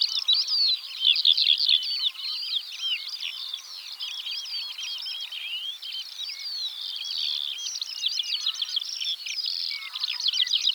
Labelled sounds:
Eurasian Skylark (Alauda arvensis)
- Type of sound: song